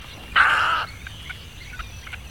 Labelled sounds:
Snowy Egret (Egretta thula)
- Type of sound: call
- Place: Anahuac NWR, TX 0 -, United States
- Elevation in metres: 100
- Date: 1999-04-08 07:00